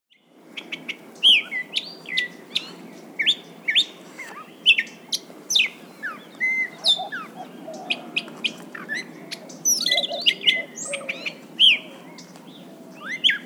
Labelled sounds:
Ocellated Thrasher (Toxostoma ocellatum)
- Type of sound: song
- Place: Monte Alban, Oaxaca, Mexico
- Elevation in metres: 1900
- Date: 2018-03-01 07:30
- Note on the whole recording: Song by a bird in response to playback from about 4m up in crown of tree in semideciduous woodland on slope below ruins. Note repeated imitations of Pitangus, Xenotriccus, Ptiliogonys, and others